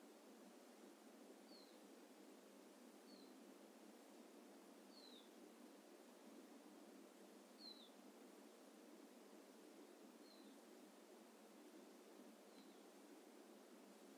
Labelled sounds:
Eurasian Siskin (Spinus spinus)
- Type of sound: call
- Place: Bobingen / Schwettinger -in Bayern, Germany
- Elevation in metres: 516
- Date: 2020-11-23